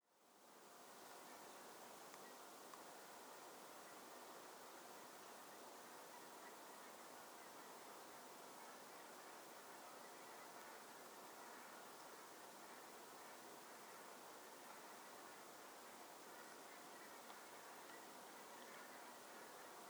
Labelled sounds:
Barnacle Goose (Branta leucopsis)
- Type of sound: nocturnal flight call
- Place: Kabeltromlebakken, Grenen, Skagen, Fredrikshavn Kommune, Denmark
- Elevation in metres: 0
- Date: 2020-10-11 22:00
- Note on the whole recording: Recorded with Olympus LS-P4 and Primo EM-172 microphones Filters used : High-pass filter 500 Hz -12dB, Fade in, Fade out, Amplify +12dB